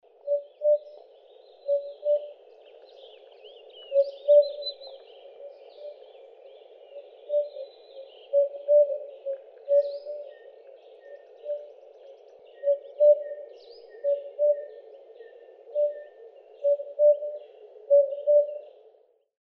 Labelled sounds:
African Cuckoo (Cuculus gularis)
- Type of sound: song
- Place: Kasanka National Park, Northern Province, Zambia
- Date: 2016-09-23 06:30